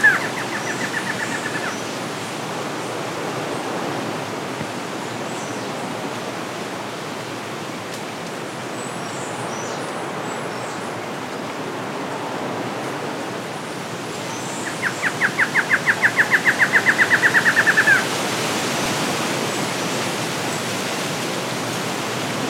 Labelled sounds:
Barred Antshrike (Thamnophilus doliatus)